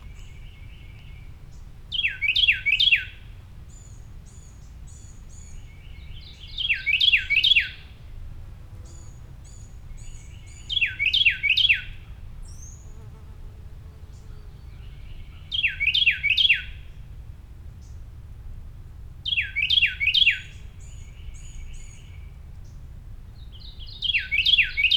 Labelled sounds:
Carolina Wren (Thryothorus ludovicianus)
- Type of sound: song
- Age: adult
- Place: Swan Creek WMA, Limestone County, Alabama, United States
- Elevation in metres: 180
- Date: 2022-05-10 11:30
- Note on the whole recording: Bird singing in woodland near edge of agricultural field